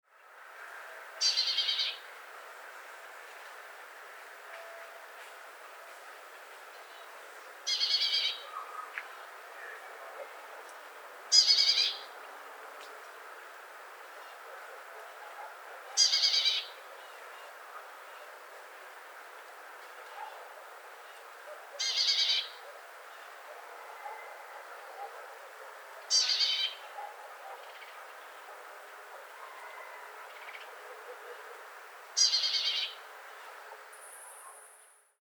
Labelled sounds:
Icterine Warbler (Hippolais icterina)
- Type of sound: begging call
- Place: Mława (near Mlawa), Mława County, Masovian Voivodeship, Poland
- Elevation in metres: 140
- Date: 2015-07-17 20:00